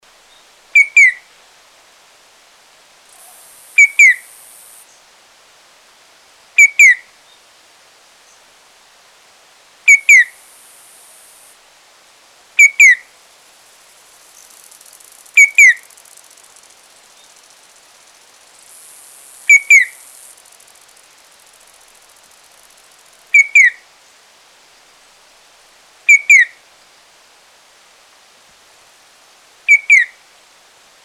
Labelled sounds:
Bolivian Antpitta (Grallaria cochabambae)
- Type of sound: song
- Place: El Cañadon, Cochabamba, Bolivia
- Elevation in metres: 2700
- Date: 2000-02-12 07:10